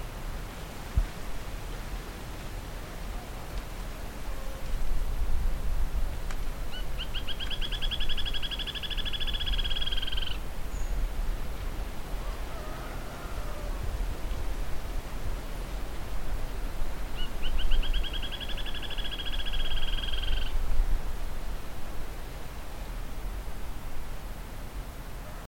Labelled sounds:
Cinereous-breasted Spinetail (Synallaxis hypospodia)
- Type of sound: song